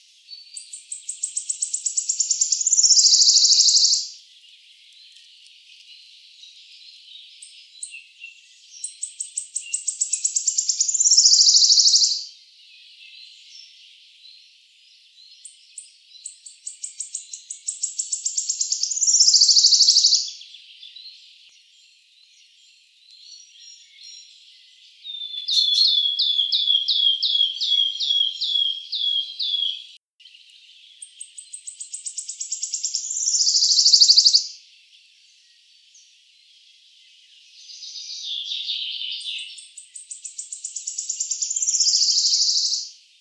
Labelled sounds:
Wood Warbler (Phylloscopus sibilatrix)
- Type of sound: song
- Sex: male
- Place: Teliţa, Comuna Frecăței, Județul Tulcea, Romania
- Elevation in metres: 170
- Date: 2014-05-04 08:00